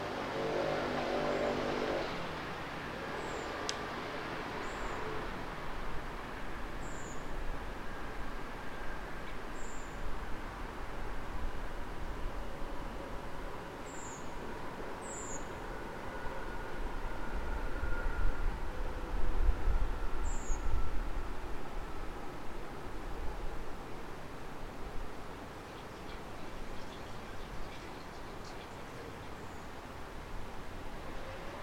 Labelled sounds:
Redwing (Turdus iliacus)
- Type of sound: nocturnal flight call
- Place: Great Britain (near London), Greater London, England, United Kingdom
- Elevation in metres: 70
- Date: 2021-02-22 19:30